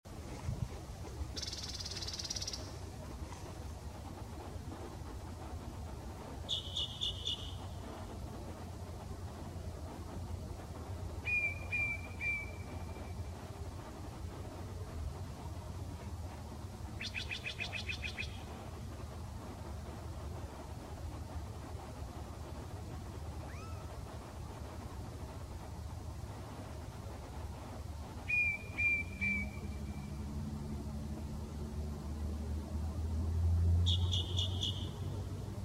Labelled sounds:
Yellow-breasted Chat (Icteria virens)
- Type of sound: call, song
- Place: Langley (near Langley City), Greater Vancouver, British Columbia, Canada
- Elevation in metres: 50
- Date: 2017-05-28 22:30
- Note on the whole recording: Recording is collated from 3 separate recordings within 15 minutes this evening, connecting at :40 seconds and at 2:08 minutes. Bird was in the dark, fairly low to the ground in shrubs or low in a tree. Bird was seen numerous times over the next few days and photographed. Recorded with Nikon Coolpix P900